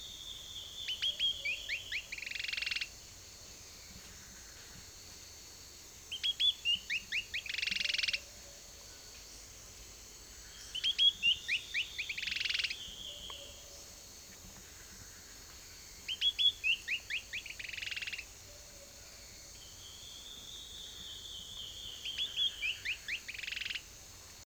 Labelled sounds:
Black-tailed Leaftosser (Sclerurus caudacutus)